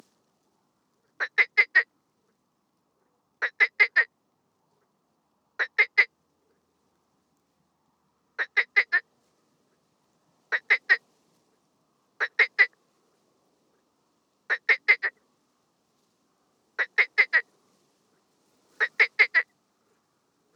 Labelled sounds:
Balkan frog (Pelophylax kurtmuelleri)
- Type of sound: advertisement call
- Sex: male
- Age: adult
- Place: Daviaud - Les Ores - Van002, France
- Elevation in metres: 0
- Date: 2023-04-18 16:49